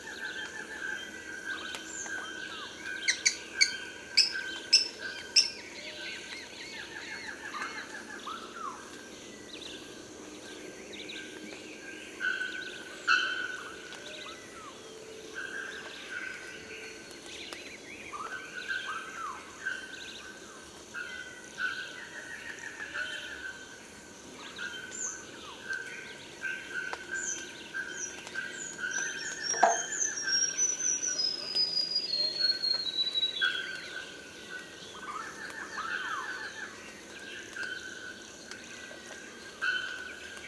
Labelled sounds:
Brown-breasted Bamboo Tyrant (Hemitriccus obsoletus)
- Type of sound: song